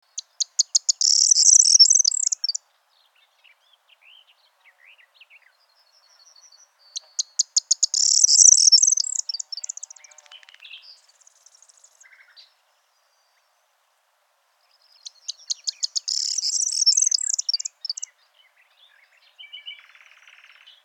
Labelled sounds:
Corn Bunting (Emberiza calandra)
- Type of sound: song
- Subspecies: calandra
- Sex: male
- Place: Prunay-sur-Essonne, Essonne, Île-de-France, France
- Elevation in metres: 110
- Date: 2008-05-06 10:30